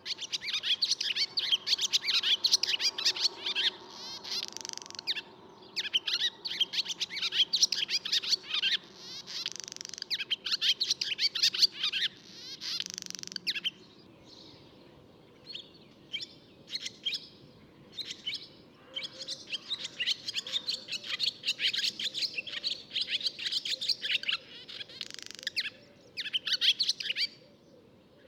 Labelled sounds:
Barn Swallow (Hirundo rustica)
- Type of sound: song